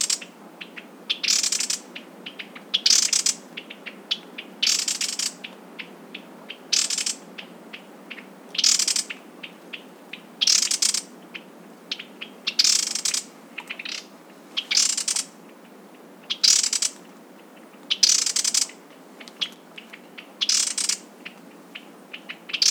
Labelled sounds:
Grey-breasted Wood Wren (Henicorhina leucophrys)
- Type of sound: alarm call